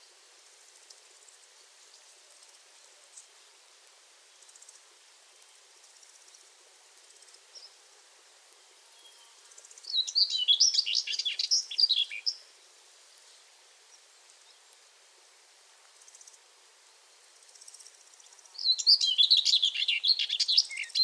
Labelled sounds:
Common Whitethroat (Curruca communis)
- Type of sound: song